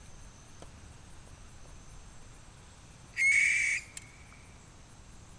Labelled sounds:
American Barn Owl (Tyto furcata)
- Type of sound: call
- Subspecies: hellmayri
- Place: Ancien aérodrome, Mana, French Guiana
- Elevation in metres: 0
- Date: 2021-01-27 00:30
- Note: Full night recorded